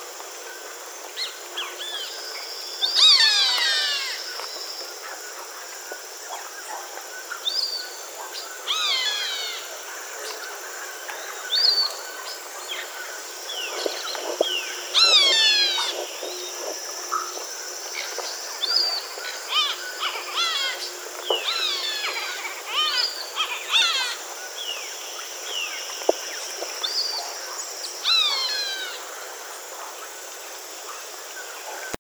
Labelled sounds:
Slender-billed Kite (Helicolestes hamatus)
- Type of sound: call